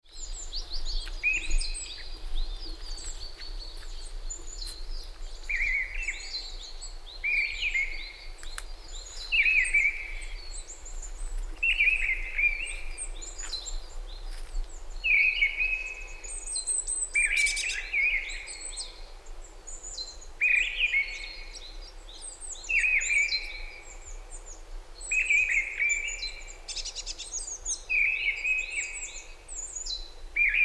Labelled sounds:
Mistle Thrush (Turdus viscivorus)
- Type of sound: song
- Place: Gmina Lipowiec Kościelny, mławski, mazowieckie, Poland
- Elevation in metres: 160
- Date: 2017-03-09 10:00